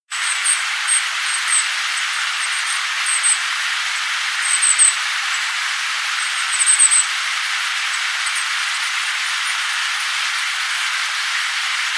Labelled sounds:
Golden-crowned Kinglet (Regulus satrapa)
- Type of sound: call
- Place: West Fork-Mt. Baldy Trail, Apache National Forest, Apache County, Arizona, United States
- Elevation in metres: 2900
- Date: 2015-09-30 12:30